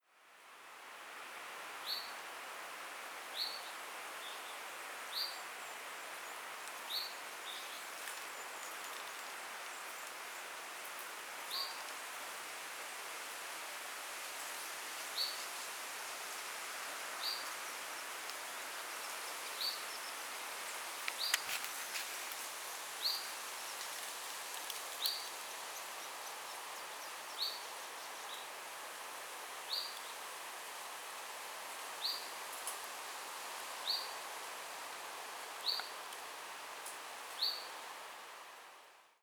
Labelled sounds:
La Sagra's Flycatcher (Myiarchus sagrae)
- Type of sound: call
- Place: Playa Jibacoa, Santa Cruz del Norte, Artemisa Province, Cuba
- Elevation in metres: 80
- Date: 2022-02-25 16:30